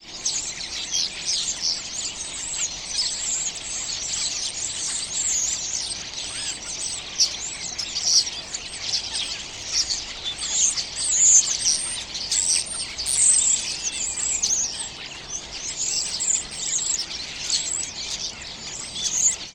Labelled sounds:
Common Starling (Sturnus vulgaris)
- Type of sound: call
- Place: Umeå stad, Västerbottens län, Sweden
- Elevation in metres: 10
- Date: 2019-08-11 12:00